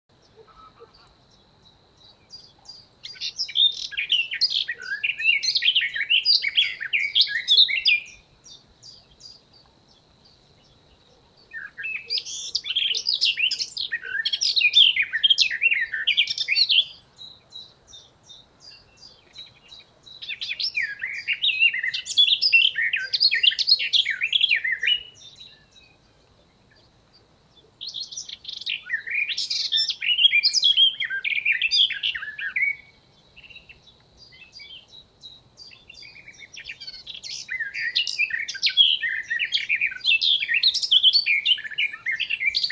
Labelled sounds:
Garden Warbler (Sylvia borin)
- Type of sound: song
- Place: Oder-Spree (near Storkow (Mark)), Brandenburg, Germany
- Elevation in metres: 40
- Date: 2019-04-30 05:25